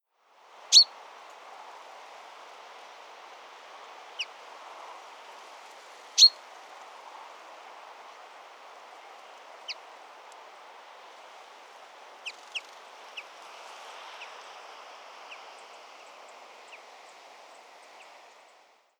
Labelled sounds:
Common Chaffinch (Fringilla coelebs)
- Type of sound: call, flight call
- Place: Saint-Paul-de-Fenouillet, Pyrénées-Orientales, Occitanie, France
- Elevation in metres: 260
- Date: 2020-02-01 13:00